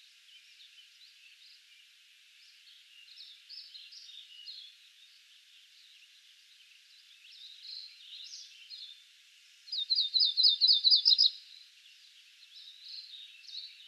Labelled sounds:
Audubon's Warbler (Setophaga auduboni)
- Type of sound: song